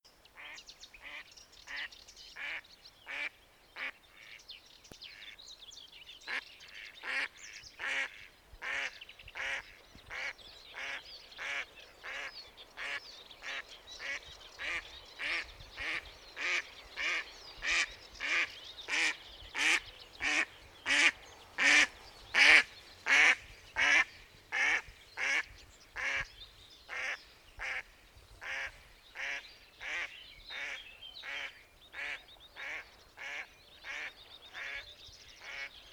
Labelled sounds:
Mallard (Anas platyrhynchos)
- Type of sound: flight call
- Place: Gedser, Kroghage, Denmark
- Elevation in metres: 0
- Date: 2010-06-06 05:36